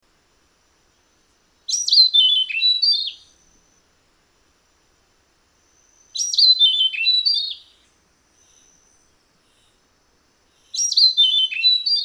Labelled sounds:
Black-headed Nightingale-Thrush (Catharus mexicanus)
- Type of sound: song
- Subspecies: fumosus
- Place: Quebrada Gonzalez, Braulio Carrillo NP, Limon, Costa Rica
- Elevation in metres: 400
- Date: 2011-02-10 09:45